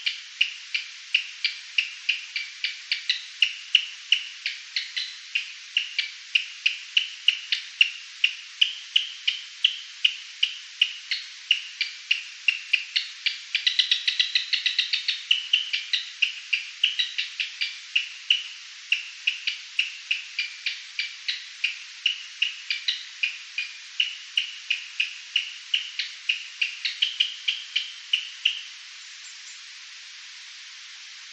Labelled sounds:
Black-backed Woodpecker (Picoides arcticus)